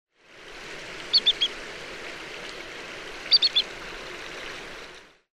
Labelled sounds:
Ibisbill (Ibidorhyncha struthersii)
- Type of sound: call
- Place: Issyk Kul, Kyrgyzstan
- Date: 2023-05-21 14:00